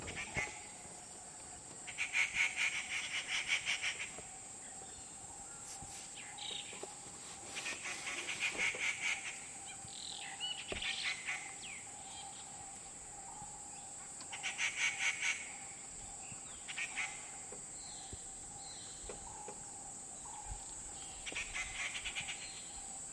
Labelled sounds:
Rufous Treepie (Dendrocitta vagabunda)
- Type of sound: call
- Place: Pench NP, Madhya Pradesh, India
- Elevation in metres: 460
- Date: 2011-05-26 17:57